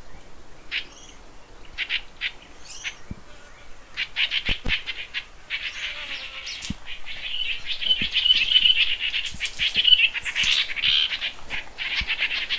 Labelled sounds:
Cape Batis (Batis capensis)